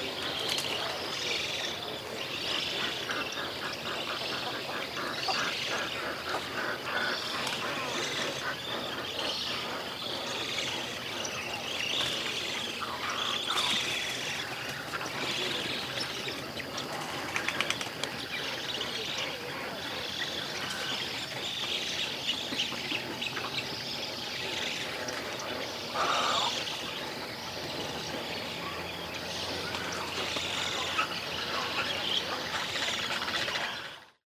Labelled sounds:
Roseate Spoonbill (Platalea ajaja)
- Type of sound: begging call, call
- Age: juvenile
- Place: Stick Marsh, Brevard County, Florida, United States
- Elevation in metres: 10
- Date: 2018-02-26 06:58
- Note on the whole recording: high-pitched trills are full-sized young birds begging, presumably born last season in mixed-species wading-bird colony